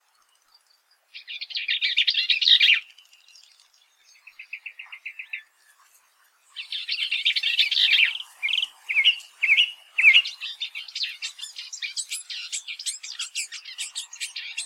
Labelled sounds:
Bell's Vireo (Vireo bellii)
- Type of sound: song
- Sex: male
- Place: Dripping Springs, Travis, Texas, United States
- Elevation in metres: 300
- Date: 2013-04-07 14:05
- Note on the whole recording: After singing for sometime, the bird went into excited song. No other Vireo seen. However just before the first bout of excited song there are introductory notes which do noe occur prior to subsequent bouts. I'm not sure if this is the Bell's Vireo notes or an antagnoists notes